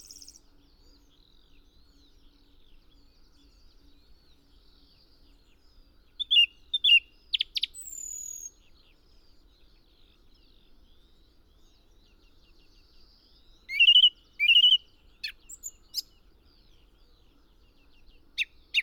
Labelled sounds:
Song Thrush (Turdus philomelos)
- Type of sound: song